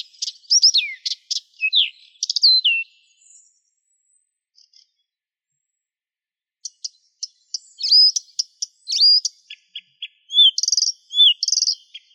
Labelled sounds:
Blyth's Reed Warbler (Acrocephalus dumetorum)
- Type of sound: song